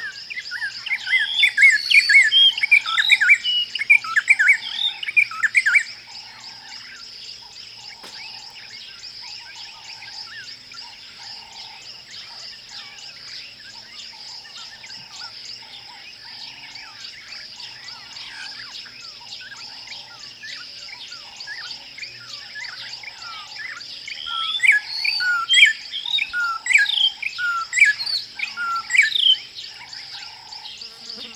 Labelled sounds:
White-browed Robin-Chat (Cossypha heuglini)
- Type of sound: song